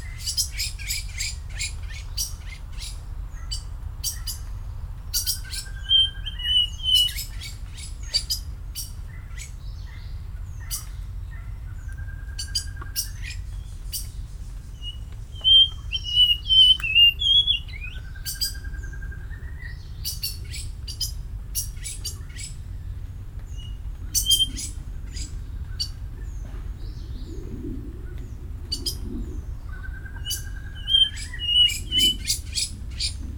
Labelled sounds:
Blue-black Grosbeak (Cyanoloxia cyanoides)